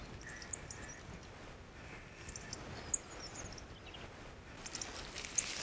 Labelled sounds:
Little Bunting (Emberiza pusilla)
- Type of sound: call, flight call
- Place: Arrondissement de Brest (near Ushant), Finistere, Brittany, France
- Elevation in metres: 20
- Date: 2023-10-14 09:30